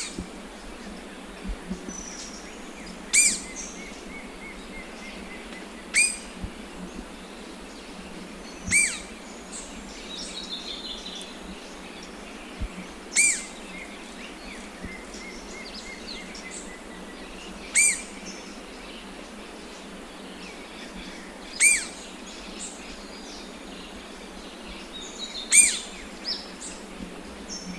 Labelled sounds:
Black-throated Grosbeak (Saltator fuliginosus)
- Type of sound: call